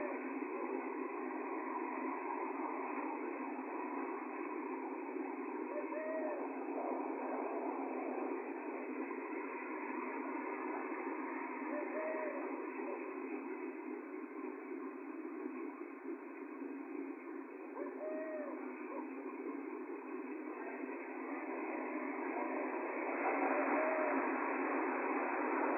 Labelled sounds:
Eurasian Collared Dove (Streptopelia decaocto)
- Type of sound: song